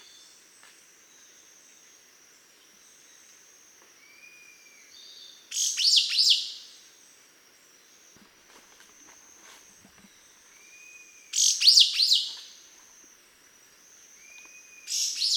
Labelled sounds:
Yellow-green Grosbeak (Caryothraustes canadensis)